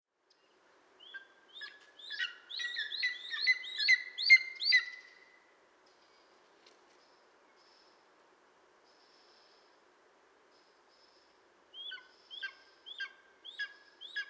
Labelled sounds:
Golden Eagle (Aquila chrysaetos)
- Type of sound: begging call
- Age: juvenile
- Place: Gotland, Gotlands län, Sweden
- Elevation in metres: 30
- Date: 2018-07-08 19:40
- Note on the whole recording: Near fledged juvenil on nest